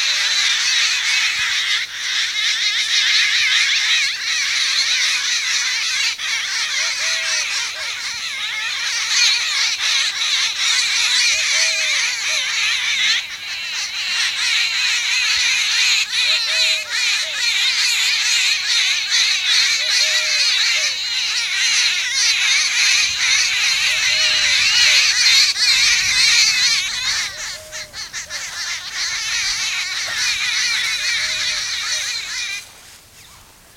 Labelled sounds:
Large Grey Babbler (Argya malcolmi)
- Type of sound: call